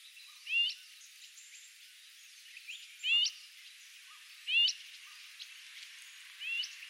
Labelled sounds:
Olive Bulbul (Iole viridescens)
- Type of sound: song
- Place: Mae Wong, Kumpangpet, Thailand
- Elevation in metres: 1300
- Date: 2015-02-14 11:00